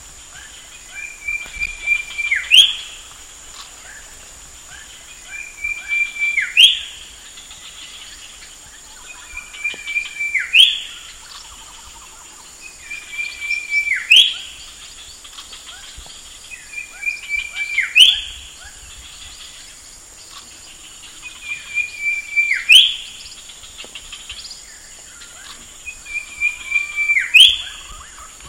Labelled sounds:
Common Iora (Aegithina tiphia)
- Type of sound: call, song
- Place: Tenegang tributary, Lower Kinabatangan River, Sabah, Borneo, Malaysia
- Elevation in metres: 10
- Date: 2015-01-09 10:30